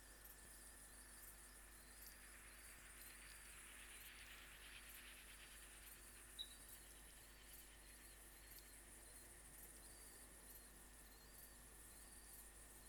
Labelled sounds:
Little Grebe (Tachybaptus ruficollis)
- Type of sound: flight call
- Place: Nyköping Municipality, Södermanlands län, Sweden
- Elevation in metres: 30
- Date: 2021-08-05 01:30
- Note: Call in flight made by LG. Begging call from CS